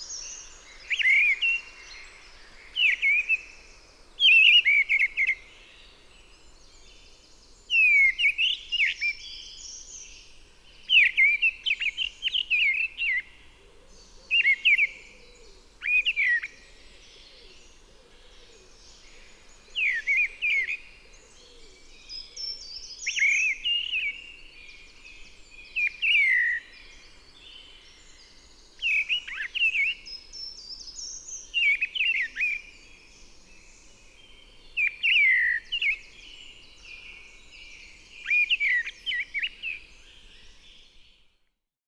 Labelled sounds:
Mistle Thrush (Turdus viscivorus)
- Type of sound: song